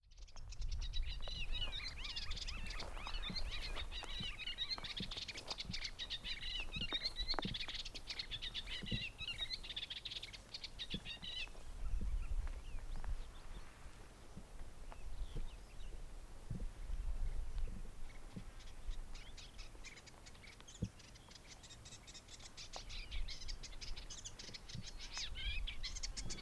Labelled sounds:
Sykes's Warbler (Iduna rama)
- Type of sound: song
- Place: Jeryan Ecocentre, Uzbekistan
- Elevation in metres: 220
- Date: 2019-06-02 16:30
- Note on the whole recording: Song from bird singing in tamarisks and scrub on wetland edge. Seen, but not especially well